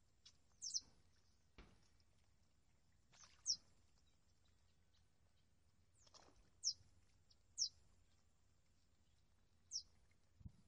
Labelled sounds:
Black-headed Weaver (Ploceus melanocephalus)